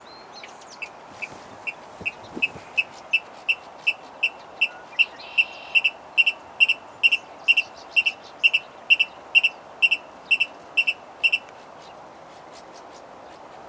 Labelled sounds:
Virginia Rail (Rallus limicola)
- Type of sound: song
- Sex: male
- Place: Santa Cruz River Park, Tucson, Pima County, Arizona, United States
- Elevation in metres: 700
- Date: 2021-02-11 08:20
- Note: Normalized with light HP filtering to reduce traffic noise. Singing from mixed grass wetlands. Wetlands newly created from injection of treated effluent into the dry Santa Cruz River bed. Presumable male not seen due to, well, rail habits